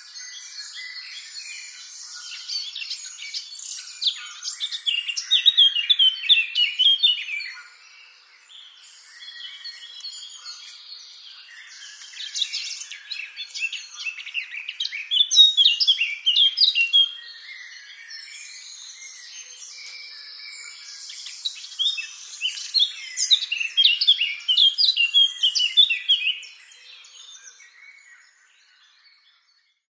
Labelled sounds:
Eurasian Blackcap (Sylvia atricapilla)
- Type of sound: song